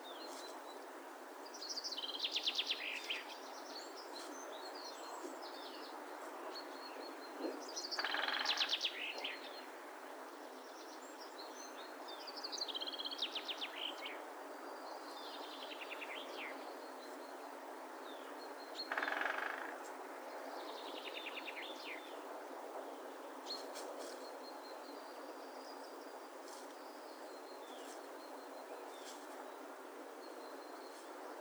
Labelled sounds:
Lesser Spotted Woodpecker (Dryobates minor)
- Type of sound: drumming